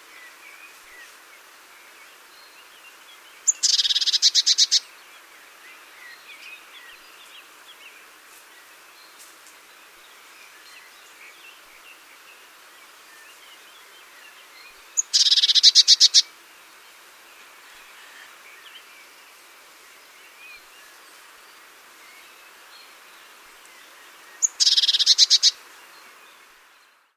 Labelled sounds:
Great Tit (Parus major)
- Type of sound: call